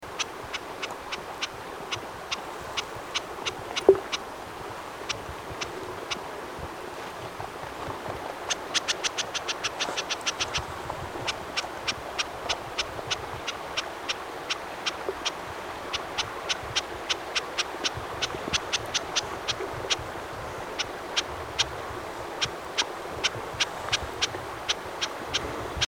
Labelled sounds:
Lesser Grass Finch (Emberizoides ypiranganus)
- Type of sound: call
- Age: adult
- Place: Campos do Jordão, São Paulo, Brazil
- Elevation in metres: 1900
- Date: 2020-05-28 16:30